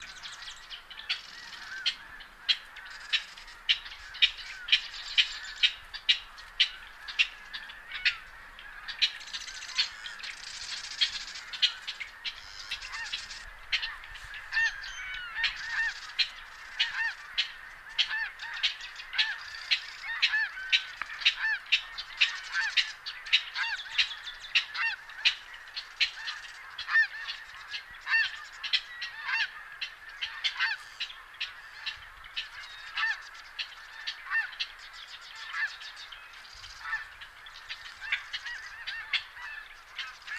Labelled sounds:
Ridgway's Rail (Rallus obsoletus)
- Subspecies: yumanensis